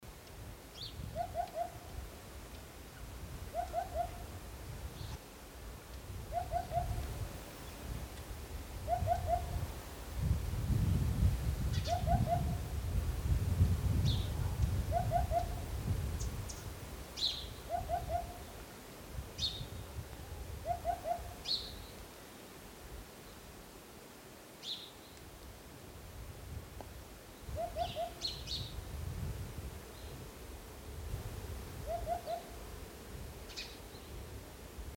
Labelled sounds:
Eurasian Hoopoe (Upupa epops)
- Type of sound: song
- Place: Tanomah, Aseer Province, Saudi Arabia
- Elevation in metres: 2300
- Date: 2014-01-24 08:00